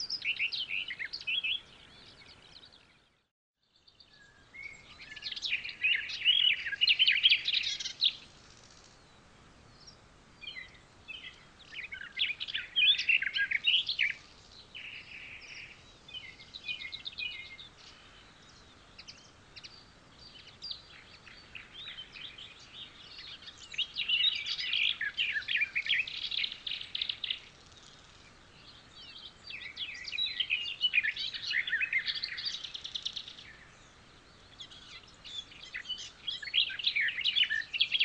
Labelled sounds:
Barred Warbler (Curruca nisoria)
- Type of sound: song